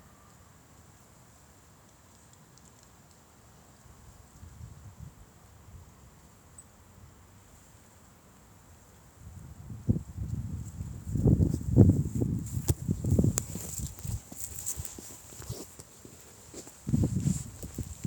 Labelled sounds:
Goldcrest (Regulus regulus)
- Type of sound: call
- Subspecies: regulus
- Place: Gmina Kęty (near Kęty), Powiat oświęcimski, Małopolskie, Poland
- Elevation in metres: 280
- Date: 2023-12-30 14:19